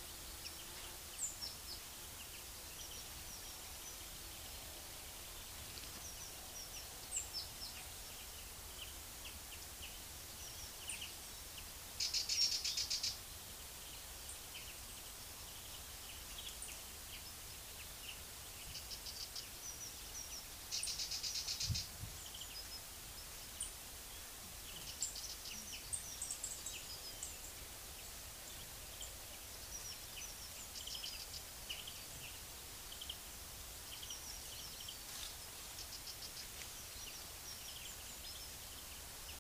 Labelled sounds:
Common Chaffinch (Fringilla coelebs)
- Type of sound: flight call